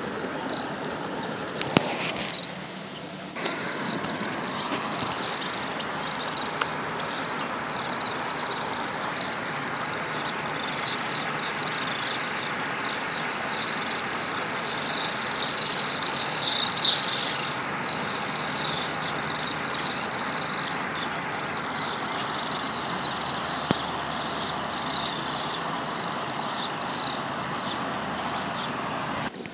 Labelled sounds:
Little Swift (Apus affinis)
- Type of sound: call